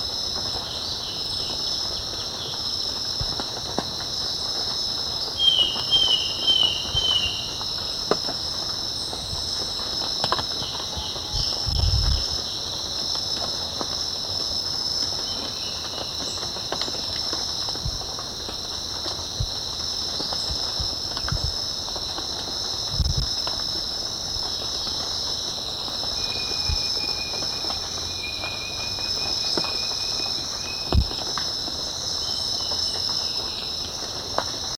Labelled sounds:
Wing-banded Wren (Microcerculus bambla)
- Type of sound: song